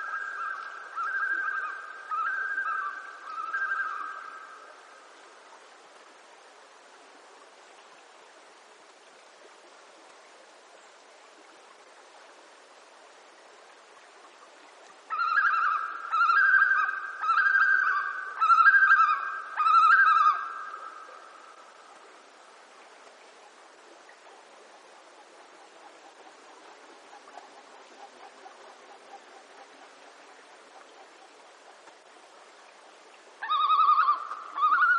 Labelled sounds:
Common Loon (Gavia immer)
- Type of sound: call